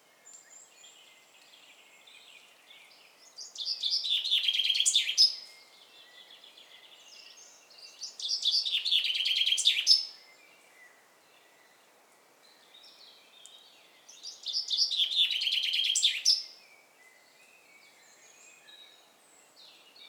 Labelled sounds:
Common Chaffinch (Fringilla coelebs)